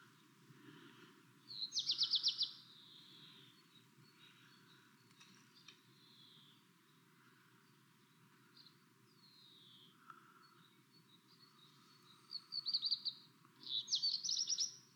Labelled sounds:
Black Redstart (Phoenicurus ochruros)
- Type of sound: song
- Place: Bobingen / Schwettinger -in Bayern, Germany
- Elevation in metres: 516
- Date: 2022-04-13
- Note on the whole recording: sound-was-trapped .. in my attic-room in kursana from 5,15 a.m. first wake up of birds ... till about 14,30 p.m. MEZ. the birds are perched in a tree-margin infront of my window. -- here i upload as first 3 soundscapes ....the first 4 1/2 hours ... herein is to hear a kitchen exhaust pipe beneath my window with its sound .. and also our daily food-suplyment with truck and car at our kitchen in this back-house garden. at around highnoon till 13,00 p.m. i made a short walk in my nearer residential-living area. -- these some cuts are recorded with my live comments of the recording situation. -- back home then in my attic-living-room i did again short some cuts from my window to the tree-line in our backhouse-garden. ...date/time now: Wendsday --12,00 a.m. - 14,00 p.m. MEZ place: ( KUSAdomizyRoo-home-SESSI-oddZz-03 ) here: .. a short walk outdoor now. .. i hope these somtimes unconventional XC-ids are not too odd for you. ... all ids from this unconventional session 13.04.22 hear here . the sound was recorded with Zoom h1N recorder ... filtered with audacity very carefully .. but well in e.g. noise reduction and keeping the bird-voice originaly. many thanks for hearing!